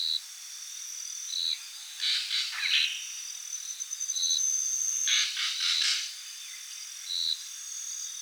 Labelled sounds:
Fork-tailed Drongo (Dicrurus adsimilis)
- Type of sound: song
- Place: Mullers Mountain Lodge, Lushoto, Tanga Region, Tanzania
- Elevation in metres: 1600
- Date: 2018-12-17 05:30
- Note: Morning chorus, H6 overnight recording